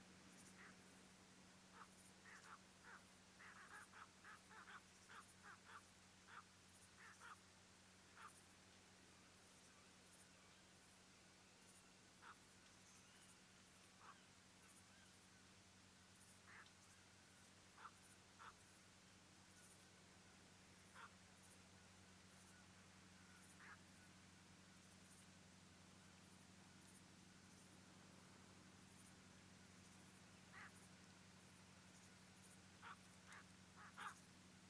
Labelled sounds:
Little Egret (Egretta garzetta)
- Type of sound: nocturnal flight call
- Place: Carolles, Manche, Normandie, France
- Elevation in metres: 60
- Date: 2021-10-16 06:00
- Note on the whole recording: Sonothèque des oiseaux de Carolles et de la baie du Mont-Saint-Michel. Association de Défense de la Vallée du Lude et des sites environnants. Enregistrement Sébastien Provost